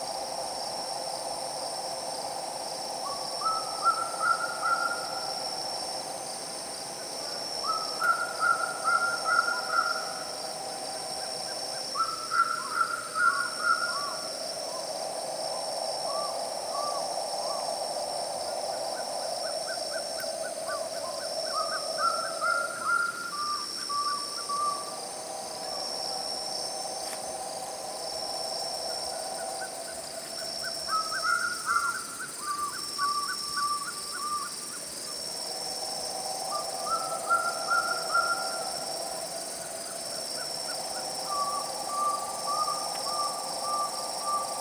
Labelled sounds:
Pale-vented Bush-hen (Amaurornis moluccana)
- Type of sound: song